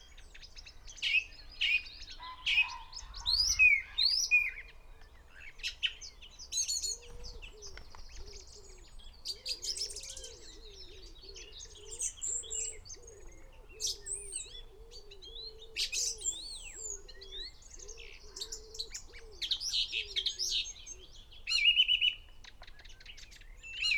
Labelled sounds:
Song Thrush (Turdus philomelos)
- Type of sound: song